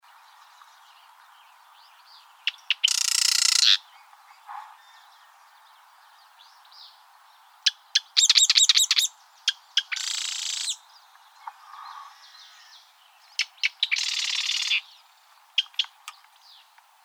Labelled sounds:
Marsh Wren (Cistothorus palustris)
- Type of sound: song
- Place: Revelstoke, Columbia-Shuswap, British Columbia, Canada
- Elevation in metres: 440
- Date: 2017-06-06 07:30